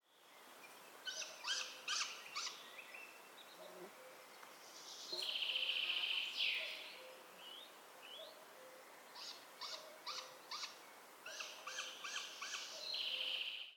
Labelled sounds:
Great Grey Owl (Strix nebulosa)
- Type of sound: begging call
- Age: juvenile
- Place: Sobibór Forest, Włodawa, włodawski, lubelskie, Poland
- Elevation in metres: 170
- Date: 2022-05-31 19:00
- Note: mixed forest with marshes, 1 owlet outside the nest, 1 on the nest